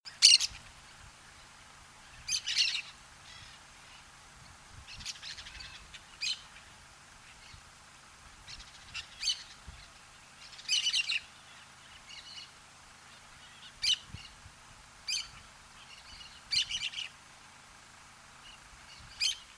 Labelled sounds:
Yellow-chevroned Parakeet (Brotogeris chiriri)
- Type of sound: song
- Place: Piedade dos Gerais, Minas Gerais, Brazil
- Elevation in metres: 1000
- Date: 2013-04-26 15:57